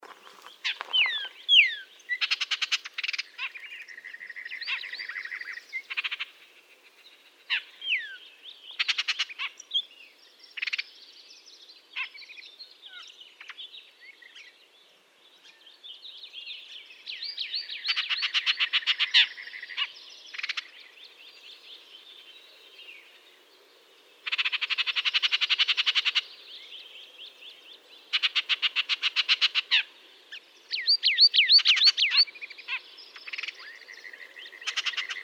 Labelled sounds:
Bullock's Oriole (Icterus bullockii)
- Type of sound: call, dawn song
- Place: Portal, Arizona, United States
- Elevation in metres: 1400
- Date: 2015-06-13 04:52
- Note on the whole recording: bird No 2 in my sequence of this summer, assuming they have not switched territories; adult male giving dawn song low in mesquites, changed perches at least three times, from near the Towhee to near the Finch to near the Warbler! Interval shortened at 1:04